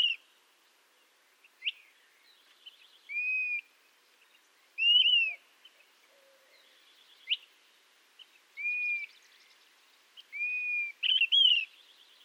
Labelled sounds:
Dusky-capped Flycatcher (Myiarchus tuberculifer)
- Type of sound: dawn song